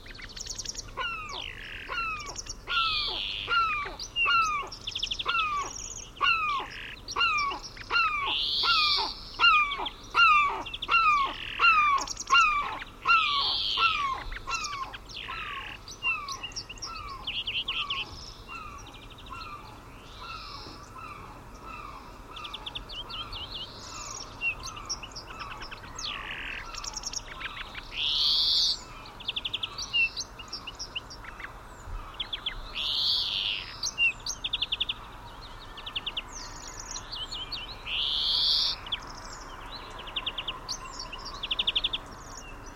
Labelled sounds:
European Herring Gull (Larus argentatus)
- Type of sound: call, flight call
- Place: Straumsbukta SNI, Norway
- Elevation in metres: 10
- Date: 2015-04-12 07:30
- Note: Telinga on tripod, Zoom H6, 3 birds flying